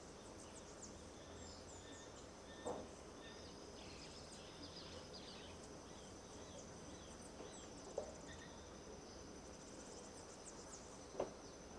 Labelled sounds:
Guayaquil Woodpecker (Campephilus gayaquilensis)